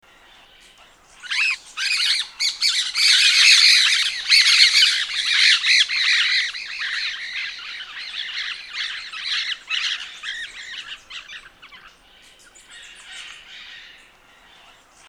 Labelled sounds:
Santa Marta Parakeet (Pyrrhura viridicata)
- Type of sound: call
- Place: San Lorenzo Ridge, Santa Marta Mountains, Colombia
- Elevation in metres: 2600
- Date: 2014-01-15 06:20
- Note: natural vocalization; calls from a flock of 25 or so birds flushing out of a tall eucalytpus tree surrounded by chusquea bamboo and stunted ridgetop forest